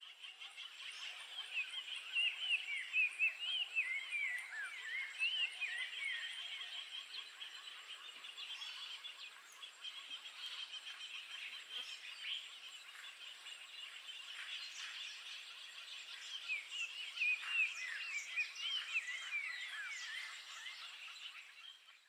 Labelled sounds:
Black-crowned Tchagra (Tchagra senegalus)
- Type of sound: song
- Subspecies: senegalus
- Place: Lac Rose, Rufisque, Senegal
- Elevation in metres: 2
- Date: 2015-08-09 08:20